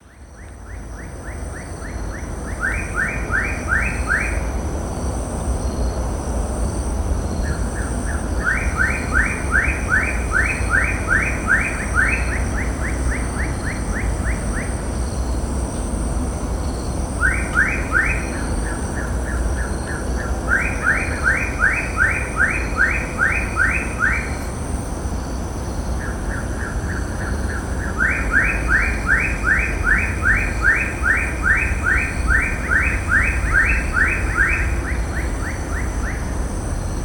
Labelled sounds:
Greater Racket-tailed Drongo (Dicrurus paradiseus)
- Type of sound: call
- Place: Mount Faber Park, Singapore
- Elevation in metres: 100
- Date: 2021-01-09 06:00